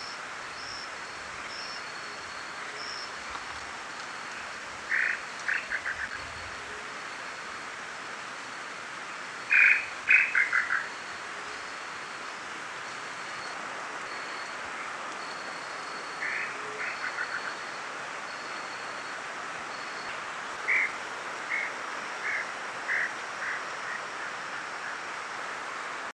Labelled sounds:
Tataupa Tinamou (Crypturellus tataupa)
- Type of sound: song